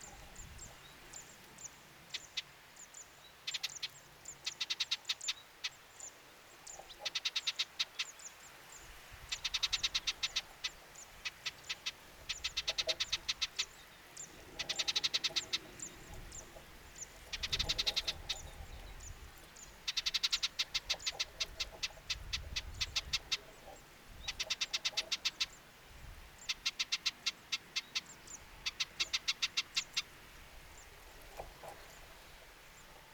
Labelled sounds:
Melodious Warbler (Hippolais polyglotta)
- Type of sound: alarm call
- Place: Marjal dels Moros (Sagunt), Valencia, Comunidad Valenciana, Spain
- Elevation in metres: 0
- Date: 2020-06-23 11:33
- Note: Campos de cultivo abandonados con Tamarix aislados. El ave feclamaba desde uno de ellos